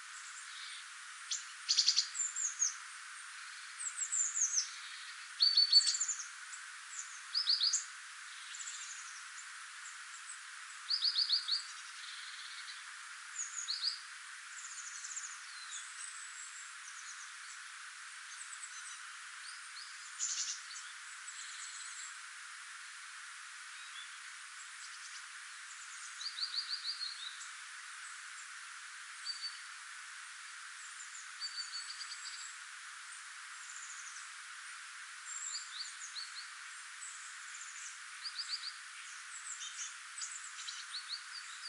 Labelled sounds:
Great Tit (Parus major)
- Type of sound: call